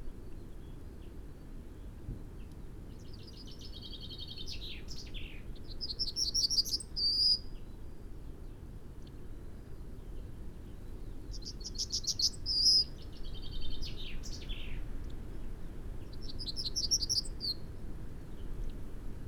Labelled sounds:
Yellowhammer (Emberiza citrinella)
- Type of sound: song